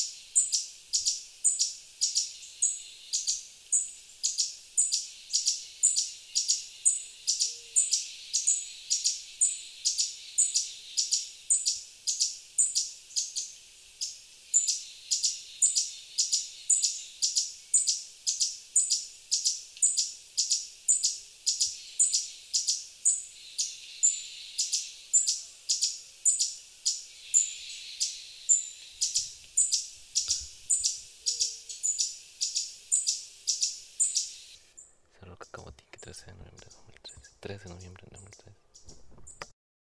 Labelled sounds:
Mexican Violetear (Colibri thalassinus)
- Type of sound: song